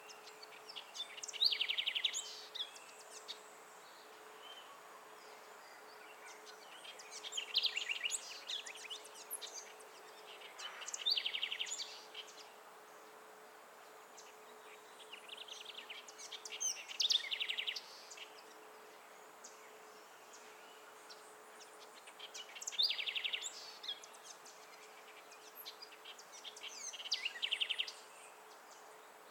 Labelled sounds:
House Wren (Troglodytes aedon)
- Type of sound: song
- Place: La Fortuna, San Carlos, Provincia de Alajuela, Costa Rica
- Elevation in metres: 360
- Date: 2018-11-30 08:00
- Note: Filtered 750Hz -6db. ME66 + H5N